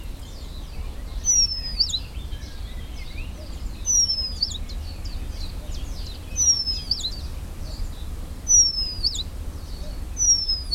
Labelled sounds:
Eurasian Penduline Tit (Remiz pendulinus)
- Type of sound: call, song
- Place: Jakubovské rybníky, Slovakia
- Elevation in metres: 147
- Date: 2012-05-16 19:17